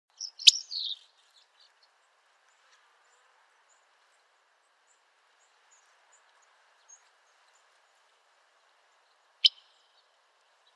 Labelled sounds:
Dickcissel (Spiza americana)
- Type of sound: call
- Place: Rodeo, Hidalgo County, New Mexico, United States
- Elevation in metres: 1200
- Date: 2019-09-23 06:59